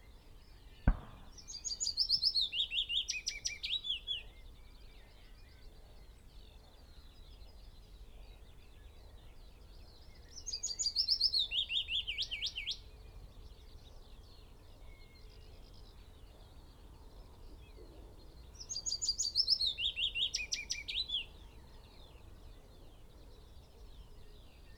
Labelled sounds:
Willow Warbler (Phylloscopus trochilus)
- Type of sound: song